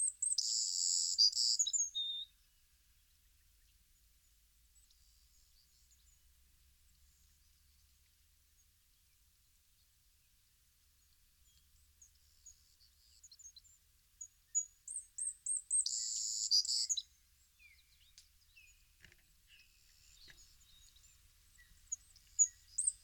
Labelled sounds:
Savannah Sparrow (Passerculus sandwichensis)
- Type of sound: song